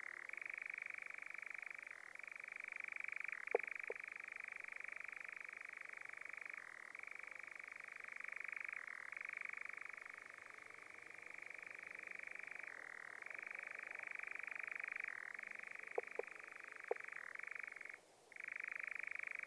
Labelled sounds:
European Nightjar (Caprimulgus europaeus)
- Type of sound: song